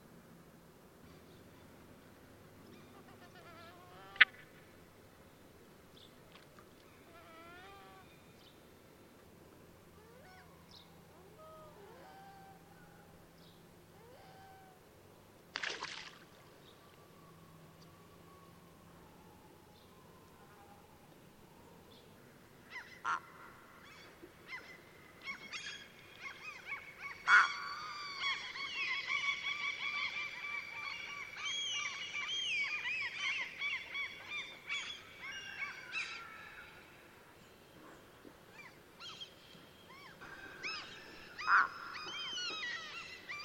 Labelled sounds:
Red-throated Loon (Gavia stellata)